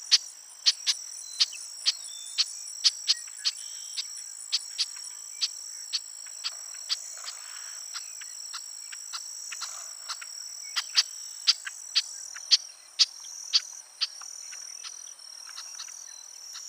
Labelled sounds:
Red-winged Blackbird (Agelaius phoeniceus)
- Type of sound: flight call